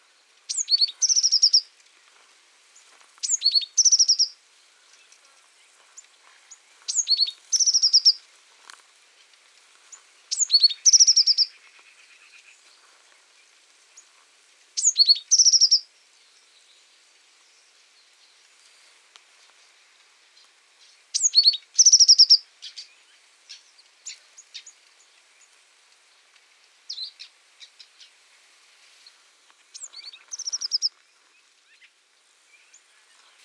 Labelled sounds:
Azure Tit (Cyanistes cyanus)
- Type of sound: song
- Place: Ivolginsky District, Buryatiya Republits, Russian Federation
- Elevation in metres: 500
- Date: 2019-06-24 06:00